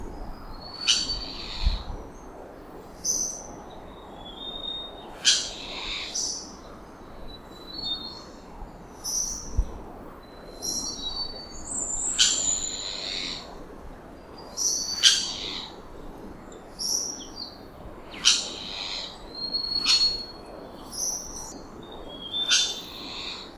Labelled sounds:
Whitehead's Broadbill (Calyptomena whiteheadi)
- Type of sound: call, song
- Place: Mount Kinabalu, Sabah, Borneo, Malaysia
- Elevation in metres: 1700
- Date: 2015-08-26 08:00